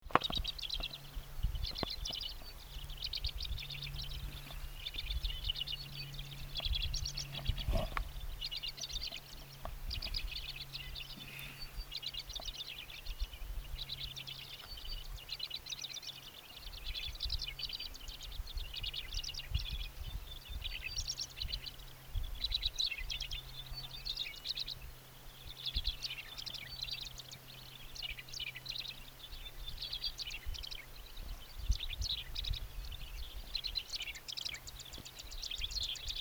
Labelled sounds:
Melodious Lark (Mirafra cheniana)
- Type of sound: song
- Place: Koppiesfontein, Jagersfontein, Free State, South Africa
- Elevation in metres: 1300
- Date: 2019-02-09 07:30